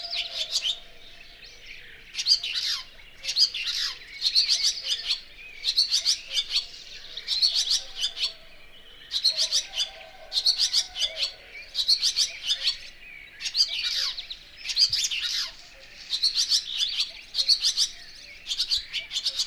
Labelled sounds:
Barn Swallow (Hirundo rustica)
- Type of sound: song